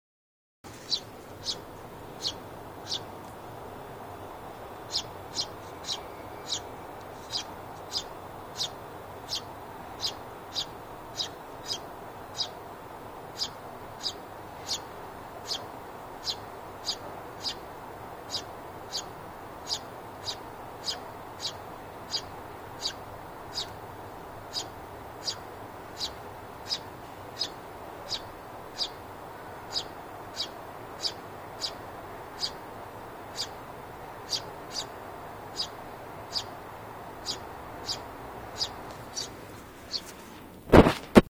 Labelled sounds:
Eurasian Tree Sparrow (Passer montanus)
- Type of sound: call
- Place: Sheung Wan Civic Centre (near Hong Kong), Central And Western District, Hong Kong Island, China
- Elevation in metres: 50
- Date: 2015-02-03 12:30